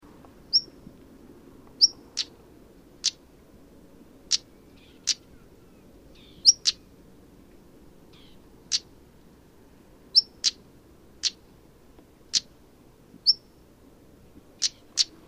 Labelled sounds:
European Stonechat (Saxicola rubicola)
- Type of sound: call
- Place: Anoia (near San Salvador de Guardiola), Barcelona, Cataluña, Spain
- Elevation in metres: 480
- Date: 2020-07-16 09:00